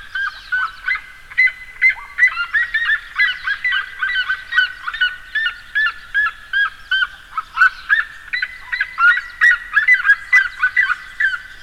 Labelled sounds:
Red-legged Seriema (Cariama cristata)
- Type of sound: song